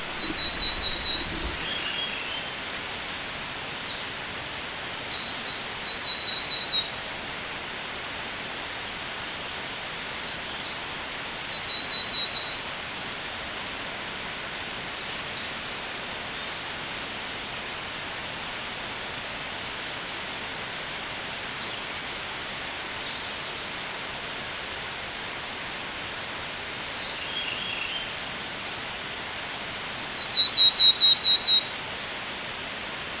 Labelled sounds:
Willow Tit (Poecile montanus)
- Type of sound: song
- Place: Stekenjokk, Lappland, Sweden
- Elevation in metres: 800
- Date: 2017-06-07 08:00
- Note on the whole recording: Marsh tit (Poecile palustris) like song, but in coniferous forest far north of its range. A bit similar to Willow tit (Poecile montanus) too, but not a song type I've ever heard in Scandinavia. Similar to XC214311 and XC45937